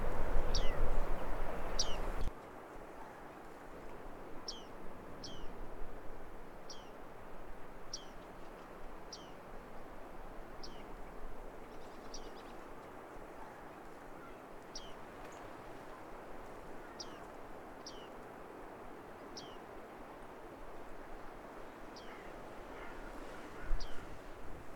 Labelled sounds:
Bearded Reedling (Panurus biarmicus)
- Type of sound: call
- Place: Pinneberg (near Helgoland), Schleswig-Holstein, Germany
- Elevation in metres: 0
- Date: 2017-10-31 10:00
- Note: ME66 + ZOOM H5N, mix of two records from the same bird. Sea front in background